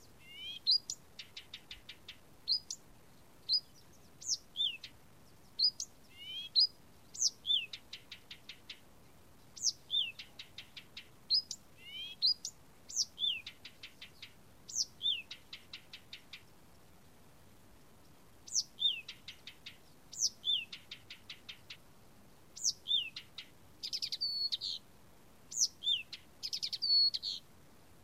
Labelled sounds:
Blyth's Reed Warbler (Acrocephalus dumetorum)
- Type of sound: song